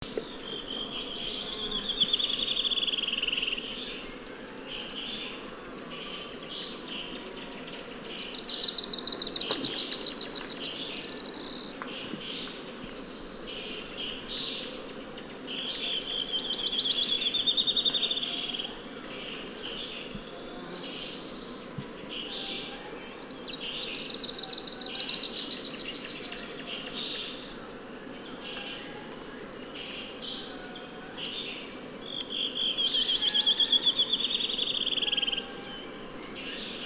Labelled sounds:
Stripe-throated Jery (Neomixis striatigula)
- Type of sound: song
- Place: Moramanga, Toamasina, Madagascar
- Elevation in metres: 950
- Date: 2010-11-18 08:30